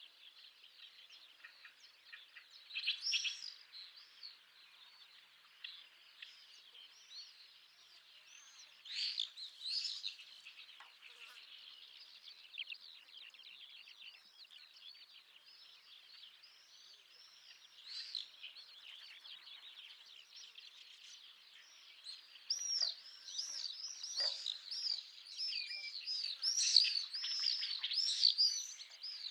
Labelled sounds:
Common Swift (Apus apus)
- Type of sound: call